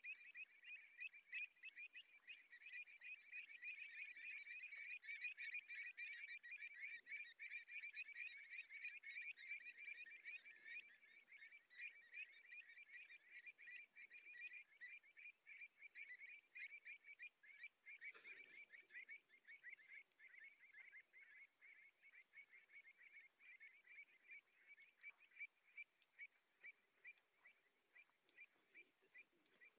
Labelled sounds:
Pied Avocet (Recurvirostra avosetta)